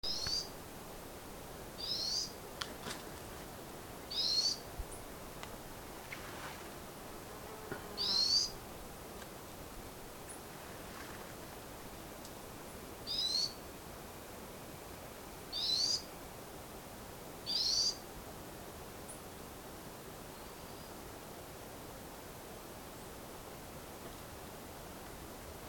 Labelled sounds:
White-banded Tyrannulet (Mecocerculus stictopterus)
- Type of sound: song
- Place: La Calera, Inspección Mundo Nuevo, Colombia
- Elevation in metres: 2600
- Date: 2012-12-30 09:15